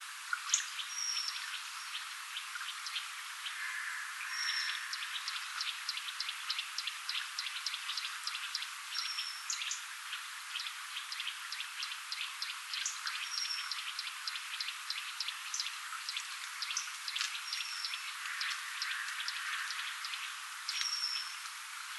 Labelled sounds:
Eurasian Nuthatch (Sitta europaea)
- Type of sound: alarm call
- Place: Siebentischwald, Augsburg, Bavarian Swabia, Bavaria, Germany
- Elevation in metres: 500
- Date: 2014-08-28 07:30